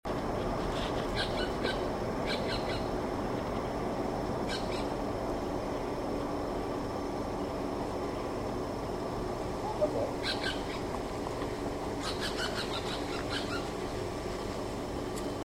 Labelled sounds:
Kikau (Foulehaio procerior)
- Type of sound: call
- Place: near Colo-I-Suva, Viti Levu, Fiji
- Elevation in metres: 60
- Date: 2013-09-14 07:30